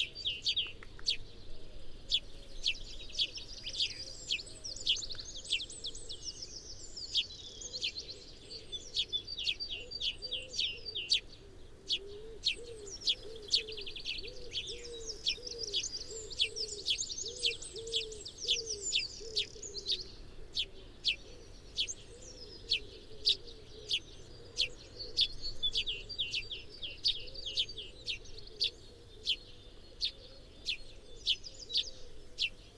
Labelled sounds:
Eurasian Tree Sparrow (Passer montanus)
- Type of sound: call